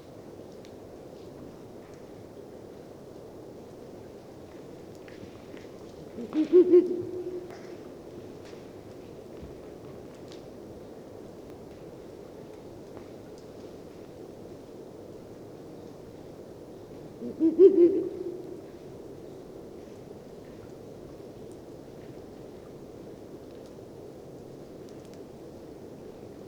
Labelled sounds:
Ural Owl (Strix uralensis)
- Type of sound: song